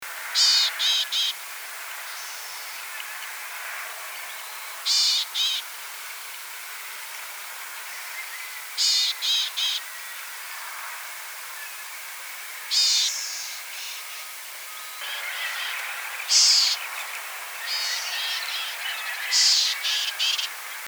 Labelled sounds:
Black-tailed Gnatcatcher (Polioptila melanura)
- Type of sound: call
- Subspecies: lucida
- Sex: male
- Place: 66th Ave/Tyler Street, Thermal, Riverside County, California, United States
- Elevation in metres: -40
- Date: 2015-05-13 06:38